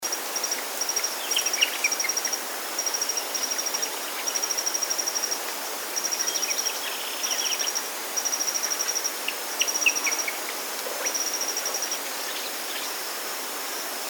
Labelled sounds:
Pearly-vented Tody-Tyrant (Hemitriccus margaritaceiventer)
- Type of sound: call
- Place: Villa Rica area, Pasco, Peru
- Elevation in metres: 1600
- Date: 2008-05-06 14:23